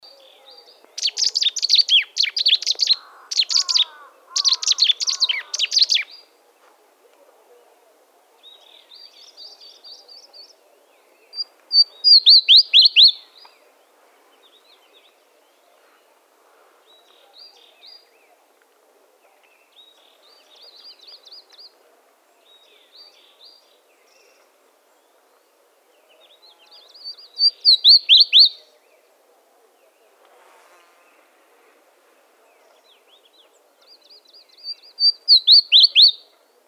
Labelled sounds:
Chestnut-crowned Bush Warbler (Cettia major)
- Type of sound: call, song
- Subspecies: major
- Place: Emei Shan summit (Leshan), Sichuan, China
- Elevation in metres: 3000
- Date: 2014-05-28 08:38